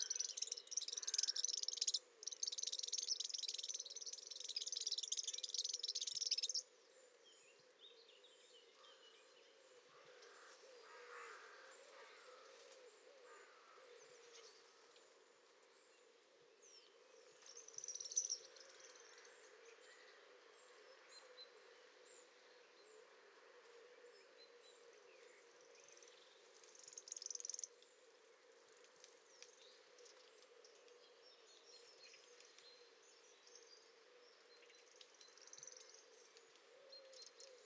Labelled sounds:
Common Grasshopper Warbler (Locustella naevia)
- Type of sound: subsong